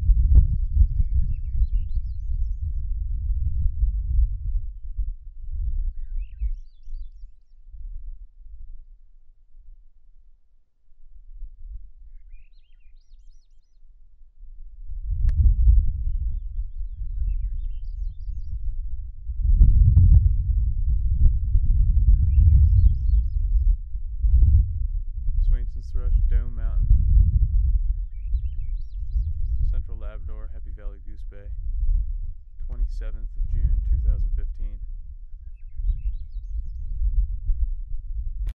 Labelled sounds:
Swainson's Thrush (Catharus ustulatus)
- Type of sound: song